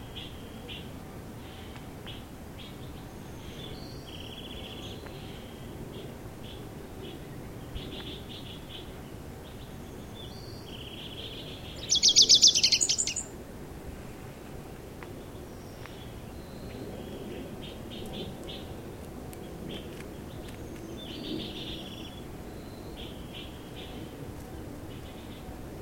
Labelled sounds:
Rufous-crowned Sparrow (Aimophila ruficeps)
- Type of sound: song